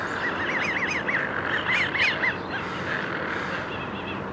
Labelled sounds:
American Wigeon (Mareca americana)
- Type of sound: call, male call
- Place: Jerico Beach, British Columbia, Canada
- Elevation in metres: 0
- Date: 2019-11-14 11:30